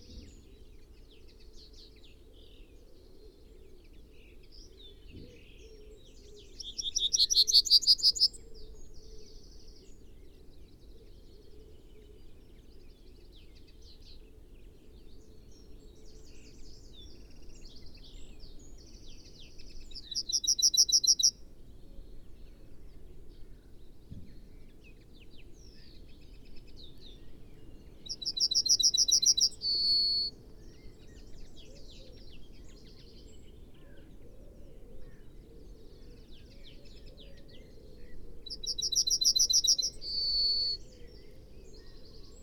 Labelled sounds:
Yellowhammer (Emberiza citrinella)
- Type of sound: song